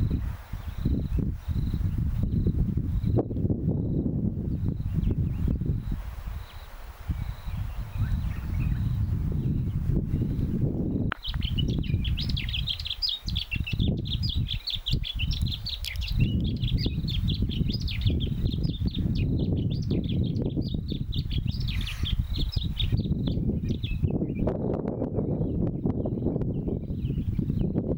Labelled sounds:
Orange River White-eye (Zosterops pallidus)
- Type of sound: call